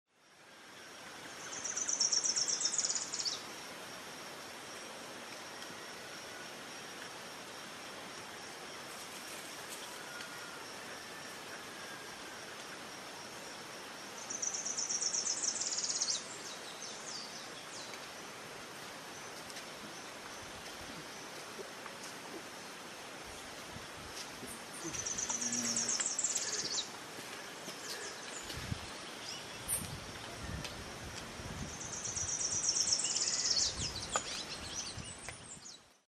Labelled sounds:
Tropical Parula (Setophaga pitiayumi)
- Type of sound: song
- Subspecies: alarum
- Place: ACM Riberas del Zamora, Limón Indanza, Morona Santiago, Ecuador
- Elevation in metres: 800
- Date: 2014-01-20 10:00